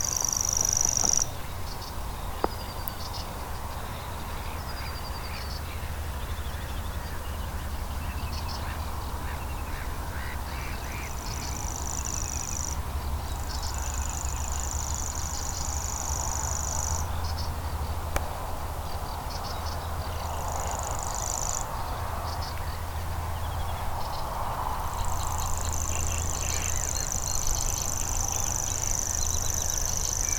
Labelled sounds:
Common Grasshopper Warbler (Locustella naevia)
- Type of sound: song